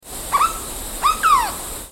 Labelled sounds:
Hooded Berryeater (Carpornis cucullata)
- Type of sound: song
- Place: Dores do Rio Preto, Espirito Santo, Brazil
- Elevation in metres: 1500
- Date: 2014-02-22 13:30